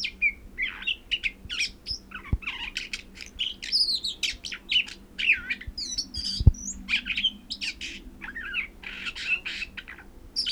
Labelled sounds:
Mocking Cliff Chat (Thamnolaea cinnamomeiventris)
- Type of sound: call